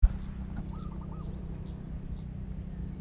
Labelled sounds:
Scarlet-headed Flowerpecker (Dicaeum trochileum)
- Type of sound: flight call
- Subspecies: trochileum
- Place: Serangan island (center), Bali, Indonesia
- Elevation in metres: 10
- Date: 2013-10-16 10:30